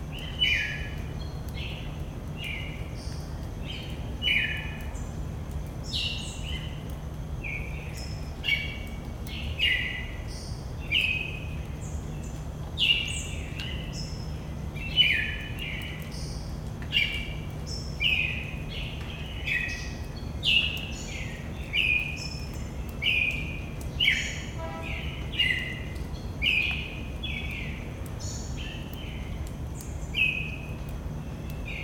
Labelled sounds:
Red-legged Thrush (Turdus plumbeus)
- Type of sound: song